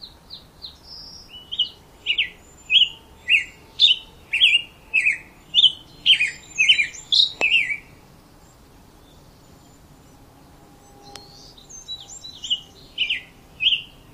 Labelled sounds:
Black-headed Grosbeak (Pheucticus melanocephalus)
- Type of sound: song